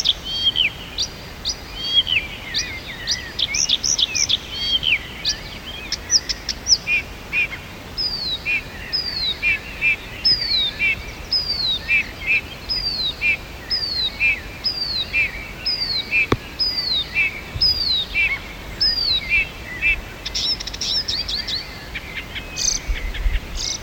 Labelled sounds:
Blyth's Reed Warbler (Acrocephalus dumetorum)
- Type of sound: song